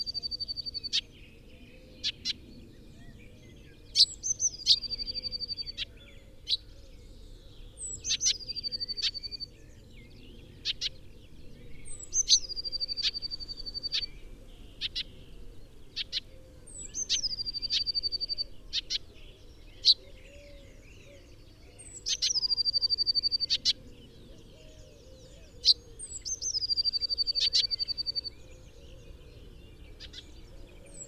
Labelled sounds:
Eurasian Tree Sparrow (Passer montanus)
- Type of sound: call
- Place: Ryedale District (near Helperthorpe), North Yorkshire, England, United Kingdom
- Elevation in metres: 80
- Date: 2014-04-09 06:19